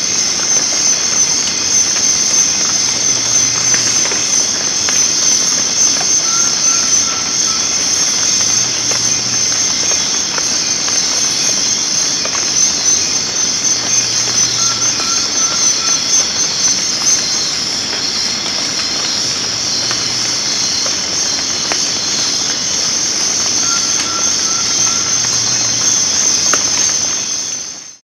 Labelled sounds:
Central American Pygmy Owl (Glaucidium griseiceps)
- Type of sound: song